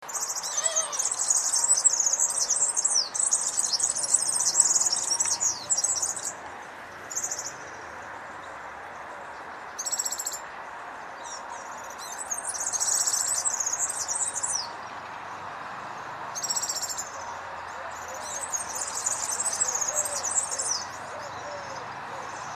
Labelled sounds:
European Serin (Serinus serinus)
- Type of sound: song
- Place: Antiguo Cauce del Rio Túria de València, Valencia, Comunidad Valenciana, Spain
- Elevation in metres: 10
- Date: 2019-06-23 10:58